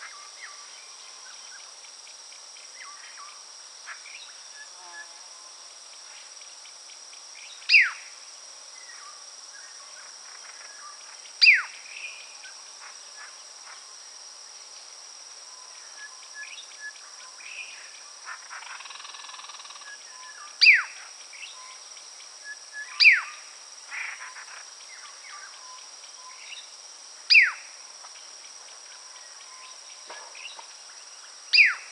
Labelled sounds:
Black-backed Puffback (Dryoscopus cubla)